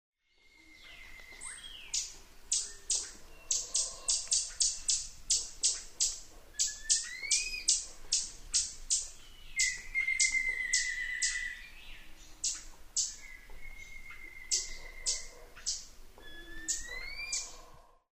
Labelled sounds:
Ovenbird (Seiurus aurocapilla)
- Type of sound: call
- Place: PN Yaxhá, Petén, Guatemala
- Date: 2024-02-20 07:00